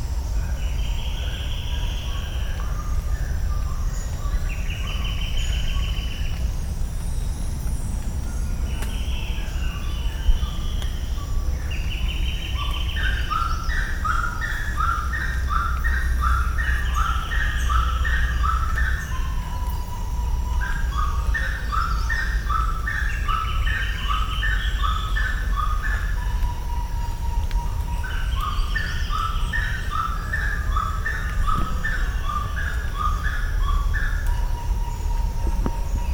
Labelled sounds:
Grey-cowled Wood Rail (Aramides cajaneus)
- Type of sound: song